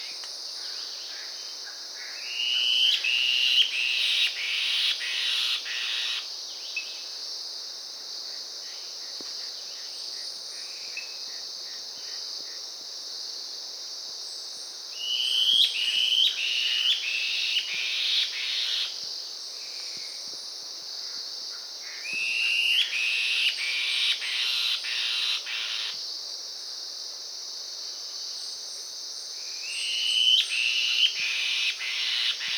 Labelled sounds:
White-throated Antbird (Oneillornis salvini)
- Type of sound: song
- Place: Reserva Natural Palmarí, Rio Javarí, AM, Brazil
- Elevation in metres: 80
- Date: 2018-08-27 08:30